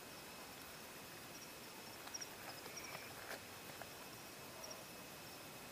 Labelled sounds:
American Barn Owl (Tyto furcata)
- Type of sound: call
- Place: Taquaral de Goiás, Taquaral de Goiás, Goiás, Brazil
- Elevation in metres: 750
- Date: 2023-12-15 4:09